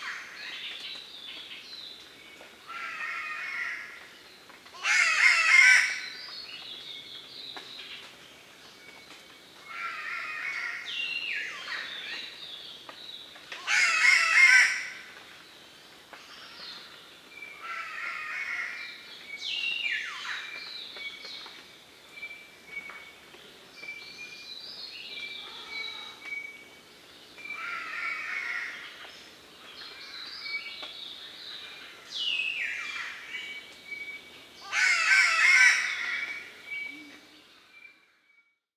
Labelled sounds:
Spotted Catbird (Ailuroedus maculosus)
- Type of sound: song